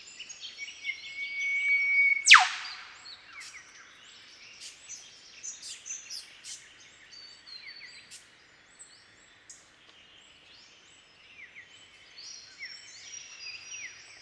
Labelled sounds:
Eastern Whipbird (Psophodes olivaceus)
- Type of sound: song